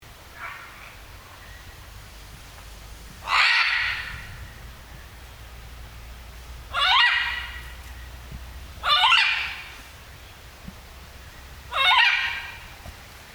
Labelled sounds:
Red-and-green Macaw (Ara chloropterus)
- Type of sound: call
- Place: Floresta Amazonica Hotel, Alta Floresta, MT, Brazil
- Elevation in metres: 280
- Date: 2018-10-26 10:30